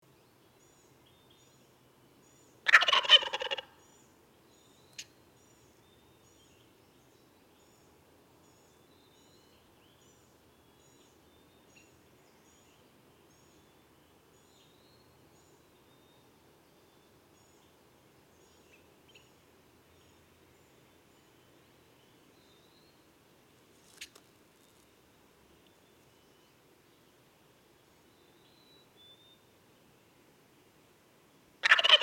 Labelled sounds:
Wild Turkey (Meleagris gallopavo)
- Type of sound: song
- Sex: male
- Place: Richardson Nature Center, Hennepin, Minnesota, United States
- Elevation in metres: 260
- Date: 2013-06-02 05:49
- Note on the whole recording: A male calling from a walking path in deciduous woodland less than 10m away. The aspirated 'click' that often follows the gobble were also made by the turkey